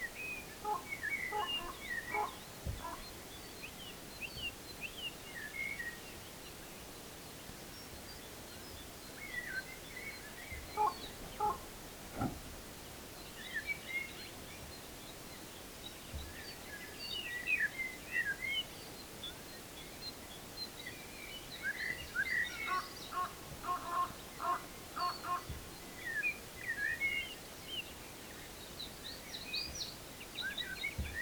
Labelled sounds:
Northern Raven (Corvus corax)